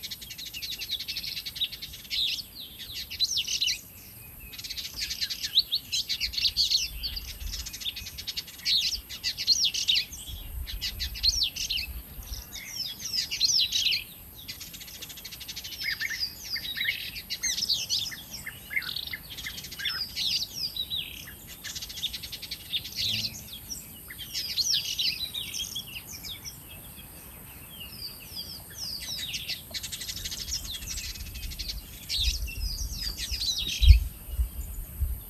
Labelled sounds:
Purple Indigobird (Vidua purpurascens)
- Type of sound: song
- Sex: male
- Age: adult
- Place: Madibeng (near Klipvoor), Bojanala Platinum District Municipality, North West, South Africa
- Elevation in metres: 1000
- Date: 2024-01-18 10:20